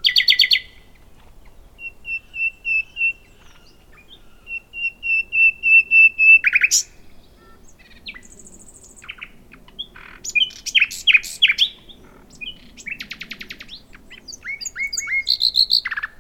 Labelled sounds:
Common Nightingale (Luscinia megarhynchos)
- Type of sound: song